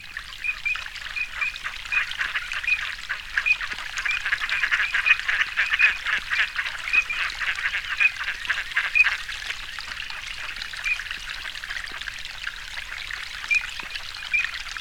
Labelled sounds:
Green-winged Teal (Anas carolinensis)
- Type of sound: call
- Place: Sequoyah NWR, OK, United States
- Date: 1998-02-20 07:00
- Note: ID certainty 100%. (Archiv. tape 75 side A track 19 seq. A)